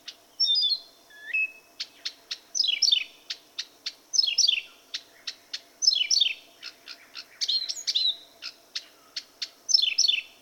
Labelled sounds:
Blyth's Reed Warbler (Acrocephalus dumetorum)